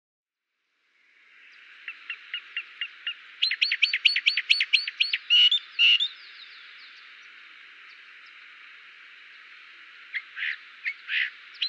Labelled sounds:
Patagonian Mockingbird (Mimus patagonicus)